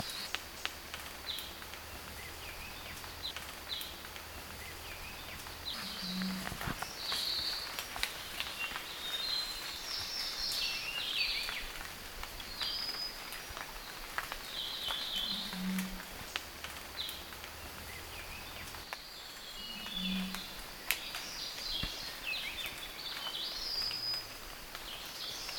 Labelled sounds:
White-bellied Imperial Pigeon (Ducula forsteni)
- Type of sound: call
- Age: adult
- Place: Lore Lindu National Park, Poso Regency, Sulawesi Tengah, Indonesia
- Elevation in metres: 1500
- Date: 2022-09-10 08:30
- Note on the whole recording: Natural vocalizations from single individual in forest at 1300 meters elevation